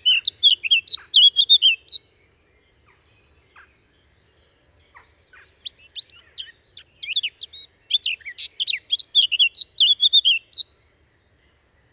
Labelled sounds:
Eurasian Blackcap (Sylvia atricapilla)
- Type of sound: song